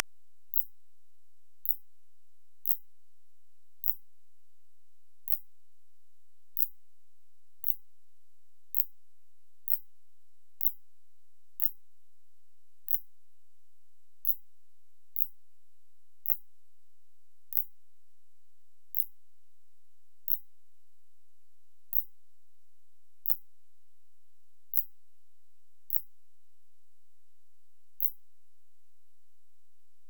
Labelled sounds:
Mediterranean Katydid (Phaneroptera nana)
- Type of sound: ? calling song
- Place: Baden-Württemberg, Heidelberg, 28 vii 2018, coll. Martina Heller, location:, Germany
- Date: 2019-08-07 20:15